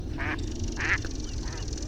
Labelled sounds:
Mexican Duck (Anas diazi)
- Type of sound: flight call
- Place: Mexico City, Federal District, laguna de San Gregorio Atpulco, Mexico
- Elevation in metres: 2200
- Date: 2019-06-16 09:00